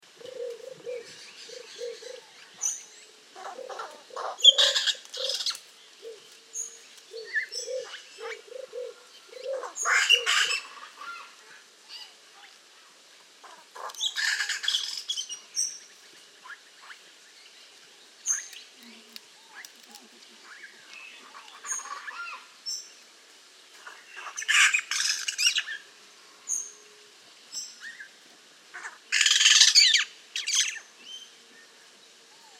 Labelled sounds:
Russet-crowned Motmot (Momotus mexicanus)
- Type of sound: call
- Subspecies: mexicanus
- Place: Copala, Concordia, Sinaloa, Mexico
- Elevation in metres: 500
- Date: 2019-04-22 10:43